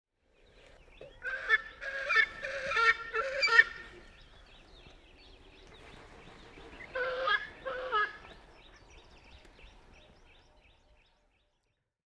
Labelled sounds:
Trumpeter Hornbill (Bycanistes bucinator)
- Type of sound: call
- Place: Kafue National Park, Zambia
- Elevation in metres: 1100
- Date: 2023-08-22 07:00